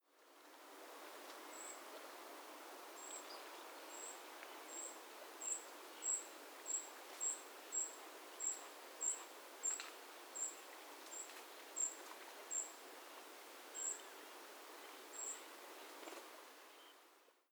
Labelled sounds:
Eurasian Treecreeper (Certhia familiaris)
- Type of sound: call
- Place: Gmina Milicz, milicki, Dolnośląskie, Poland
- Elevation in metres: 90
- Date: 2020-08-14 16:10
- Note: Fish pond complex, high pass filter 300 Hz 48 dB, ZOOM H1n